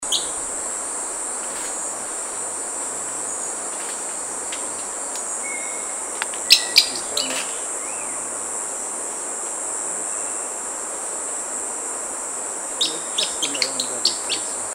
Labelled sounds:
Red-capped Manakin (Ceratopipra mentalis)
- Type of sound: call
- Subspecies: ignifera
- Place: Bosque del Rio Tigre Lodge, Osa Peninsula, Costa Rica
- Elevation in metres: 100
- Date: 2012-07-02